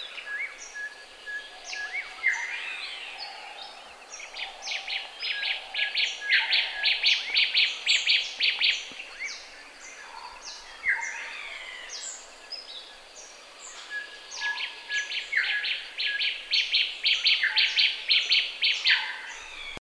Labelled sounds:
Evergreen Forest Warbler (Bradypterus lopezi)
- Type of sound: song